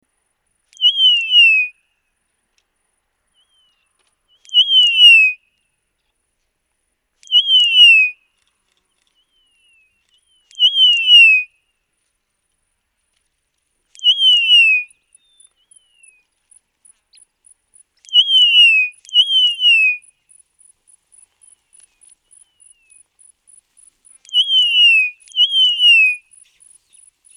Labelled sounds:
Rosy-patched Bushshrike (Telophorus cruentus)
- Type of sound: song
- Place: Awash National Park, Ethiopia
- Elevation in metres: 1000
- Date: 2014-12-23 16:30
- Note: song from the same pair as in XC268498